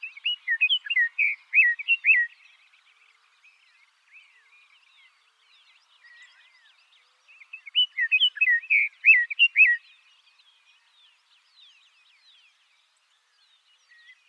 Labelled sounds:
Scott's Oriole (Icterus parisorum)
- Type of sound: dawn song